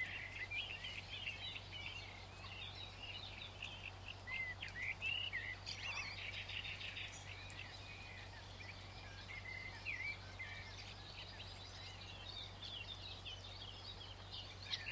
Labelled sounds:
Eurasian Reed Warbler (Acrocephalus scirpaceus)
- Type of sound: song